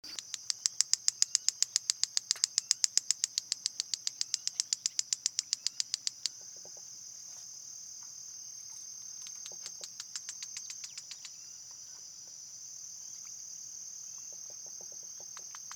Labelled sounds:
Wren-like Rushbird (Phleocryptes melanops)
- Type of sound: song
- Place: Baía de Guaratuba, SC, Brazil
- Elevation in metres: 0
- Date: 2002-08-28 08:43
- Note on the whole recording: reed bed (pirizal) - song by bird building nest